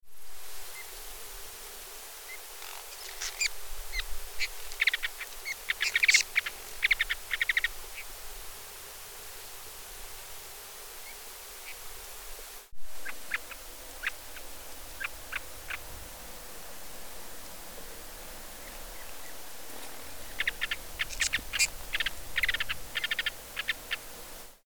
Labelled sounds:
Sharp-tailed Grass Tyrant (Culicivora caudacuta)
- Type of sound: call, flight call, song
- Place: Mucugê, Gerais of Chapada Diamantina, Brazil
- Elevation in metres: 1100
- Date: 2020-07-12 10:00
- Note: Two takes of a group of 3 individuals